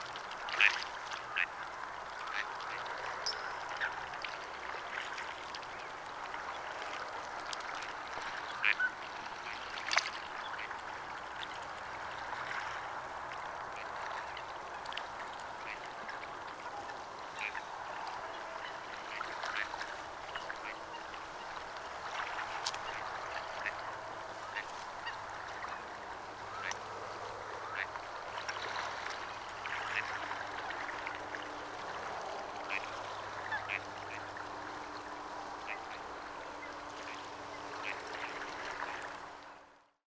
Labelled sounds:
Gadwall (Mareca strepera)
- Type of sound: call